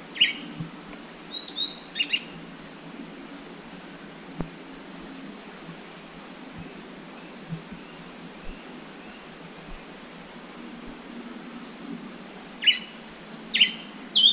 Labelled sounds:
Yellow-legged Thrush (Turdus flavipes)
- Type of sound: song